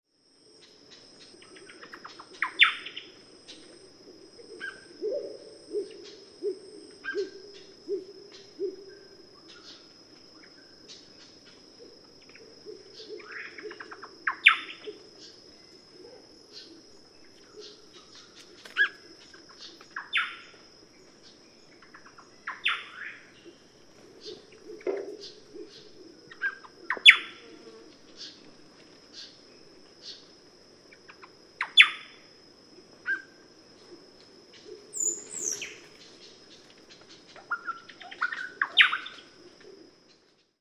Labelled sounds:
Kadavu Honeyeater (Meliphacator provocator)
- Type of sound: call
- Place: Vunisea - Namara Road, Kadavu, Fiji
- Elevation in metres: 100
- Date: 2012-06-28 15:58